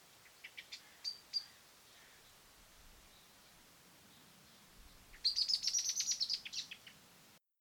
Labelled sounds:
Common Blackbird (Turdus merula)
- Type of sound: call
- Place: Fay-aux-Loges, Loiret, Centre-Val de Loire, France
- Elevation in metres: 110
- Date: 2019-07-19 07:50